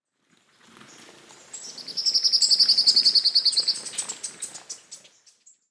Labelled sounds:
Red-browed Treecreeper (Climacteris erythrops)
- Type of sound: song
- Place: Blue Mountains National Park South, New South Wales, Australia
- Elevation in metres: 600
- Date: 2015-05-17 08:30